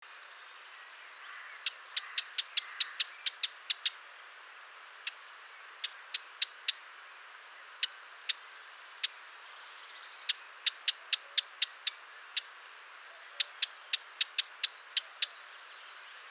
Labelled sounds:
Eastern Subalpine Warbler (Curruca cantillans)
- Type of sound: alarm call
- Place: Lesches-en-Diois, Drome, Rhone-Alpes, France
- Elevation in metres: 950
- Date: 2013-05-02 08:30